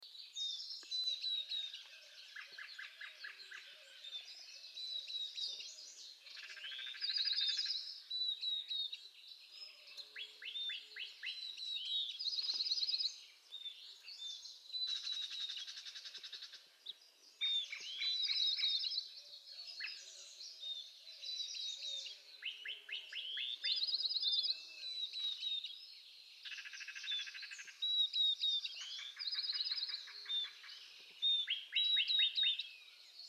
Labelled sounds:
Northern Beardless Tyrannulet (Camptostoma imberbe)
- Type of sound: dawn song
- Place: Las Cienegas National Conservation Area (Empire Gulch), Pima County, Arizona, United States
- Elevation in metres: 1400
- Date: 2020-05-14 05:19